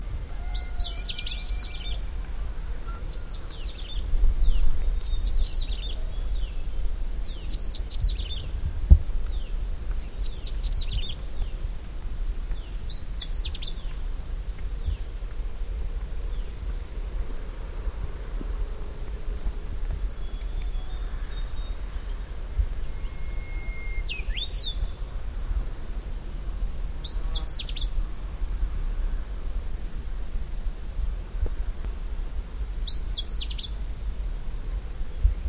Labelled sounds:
Pale-footed Bush Warbler (Urosphena pallidipes)
- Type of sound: song
- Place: Guangxi province, Yizhou, Beishanzhen, Shanli, China
- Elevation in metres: 260
- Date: 2001-04-17